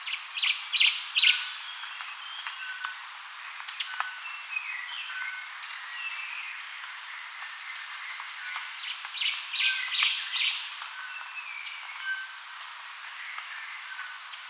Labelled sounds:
Evergreen Forest Warbler (Bradypterus lopezi)
- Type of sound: song
- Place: Dibililo camp, Mafwemiro forest, Mpwapwa, Dodoma Region, Tanzania
- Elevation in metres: 1972
- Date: 2019-06-23 06:54